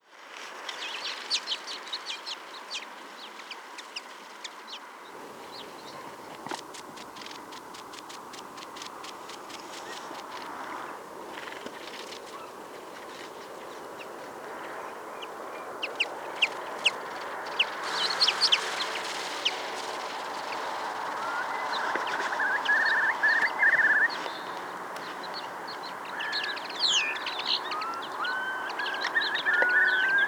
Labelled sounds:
Twite (Linaria flavirostris)
- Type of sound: alarm call, call, flight call
- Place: Le Touquet-Paris-Plage, Pas-de-Calais, Hauts-de-France, France
- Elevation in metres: 10
- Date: 2018-01-21 08:30